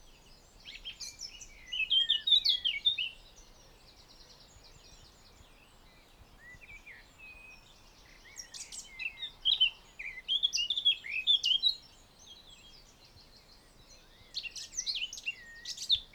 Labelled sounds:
Eurasian Blackcap (Sylvia atricapilla)
- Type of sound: song
- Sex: male
- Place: Pontorson, Manche, Normandie, France
- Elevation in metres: 20
- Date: 2020-05-03 14:00